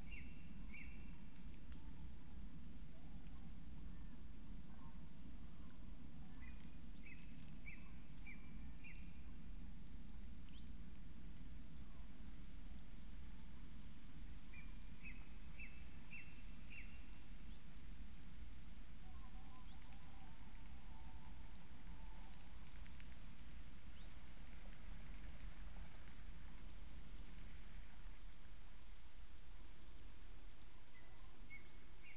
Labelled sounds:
Greater Spotted Eagle (Clanga clanga)